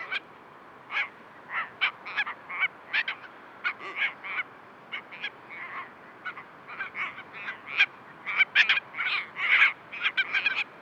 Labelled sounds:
Red-tailed Tropicbird (Phaethon rubricauda)
- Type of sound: call